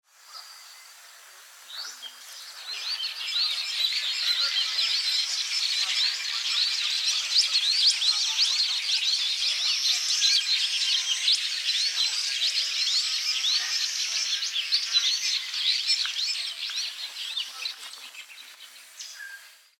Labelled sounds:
Village Weaver (Ploceus cucullatus)
- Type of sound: call, song
- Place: Mabamba Bay, Busiro (near Entebbe), Wakiso, Central Region, Uganda
- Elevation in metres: 1100
- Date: 2015-02-22 09:39